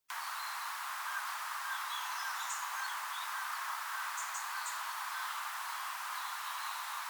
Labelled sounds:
Common Scoter (Melanitta nigra)
- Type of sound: nocturnal flight call
- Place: Tarnos, Landes, Nouvelle-Aquitaine, France
- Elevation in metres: 40
- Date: 2017-09-22 04:00